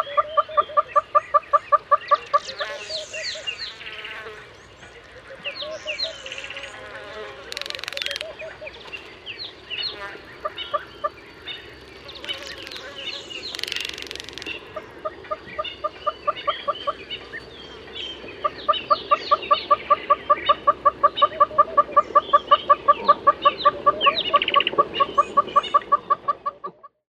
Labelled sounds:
Southern Red-billed Hornbill (Tockus rufirostris)